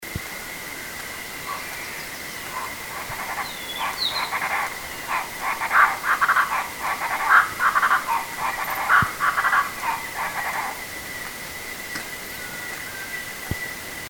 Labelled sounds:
Colombian Chachalaca (Ortalis columbiana)
- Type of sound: song
- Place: Laguna Las Coloradas, Gachantivá, Boyacá, Colombia
- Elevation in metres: 2400
- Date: 2017-09-08 06:09
- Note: Two birds was heard but no seen